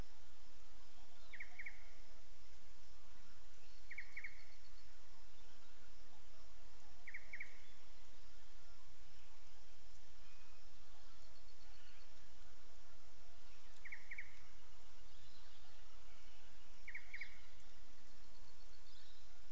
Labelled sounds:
Striated Pardalote (Pardalotus striatus)
- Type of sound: song
- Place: CAH05, Kakadu, West Arnhem Shire, Northern Territory, Australia
- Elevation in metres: 60
- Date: 2018-05-08 6:50